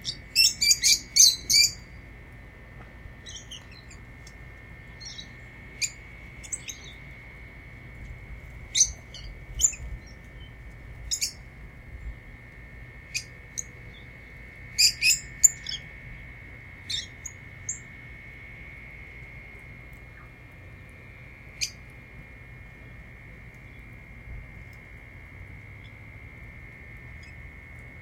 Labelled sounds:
Rosy-faced Lovebird (Agapornis roseicollis)
- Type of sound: call